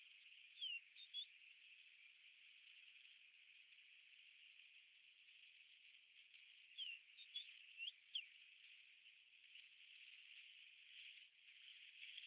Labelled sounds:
Common Rosefinch (Carpodacus erythrinus)
- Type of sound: song